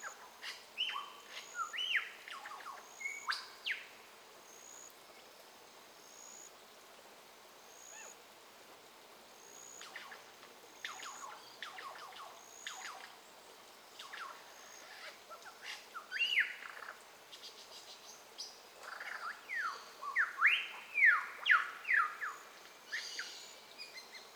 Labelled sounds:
Superb Lyrebird (Menura novaehollandiae)
- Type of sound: call